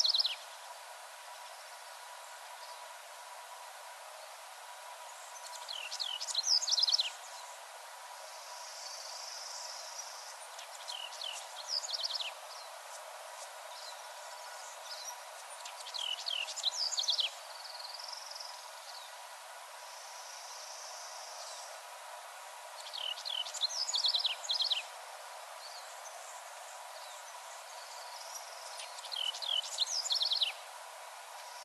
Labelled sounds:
House Wren (Troglodytes aedon)
- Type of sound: song